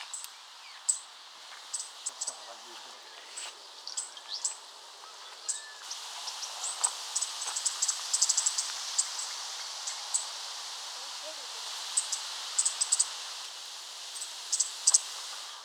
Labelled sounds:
Yellow-crowned Bishop (Euplectes afer)
- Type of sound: alarm call, call, flight call
- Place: doñana visitable, sevilla, andalucía, Spain
- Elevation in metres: 0
- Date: 2018-05-27 06:30